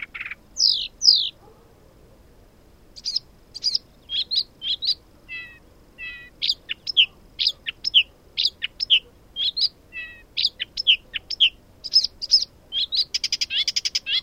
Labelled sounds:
Blyth's Reed Warbler (Acrocephalus dumetorum)
- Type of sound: song